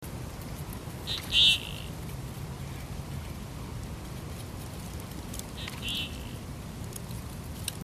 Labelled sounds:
Common Goldeneye (Bucephala clangula)
- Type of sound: call
- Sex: male
- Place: Neman river, Grodno Region, Belarus
- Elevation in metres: 110
- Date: 2014-01-30 07:30